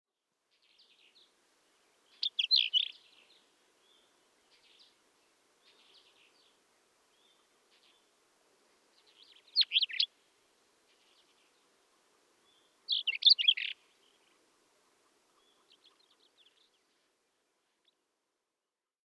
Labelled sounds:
Red-tailed Wheatear (Oenanthe chrysopygia)
- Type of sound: song
- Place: Khar Turan National Park (near Biyārjomand), Shahrud, Semnan, Iran
- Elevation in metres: 1100
- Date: 2017-04-18 06:22
- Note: The recording is amplified 3 db